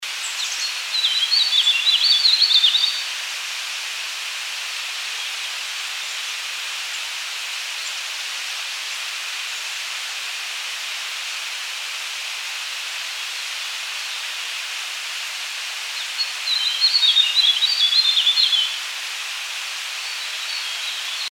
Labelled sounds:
Slaty-backed Flycatcher (Ficedula erithacus)
- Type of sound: song
- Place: Jiuzhaigou National Park, Sichuan, China
- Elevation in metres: 2650
- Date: 2005-05-15 08:30